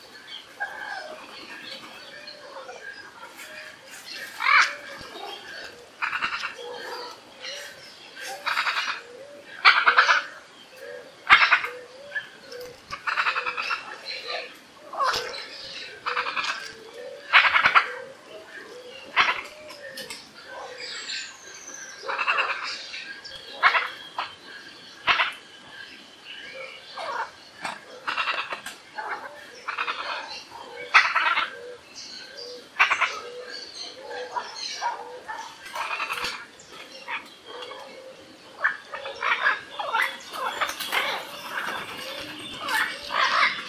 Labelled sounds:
Turquoise-fronted Amazon (Amazona aestiva)
- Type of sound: call
- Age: adult, nestling
- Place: Reserva do Setor Sítio de Recreio Caraíbas-Goiânia, Goiás, Brazil
- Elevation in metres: 750
- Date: 2021-12-13 7:18
- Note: Um dos pais dava comida para o filhote fazendo esse som enquanto o alimentava